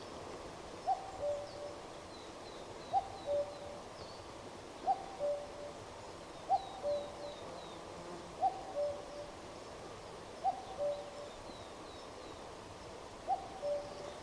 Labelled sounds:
Common Cuckoo (Cuculus canorus)
- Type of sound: call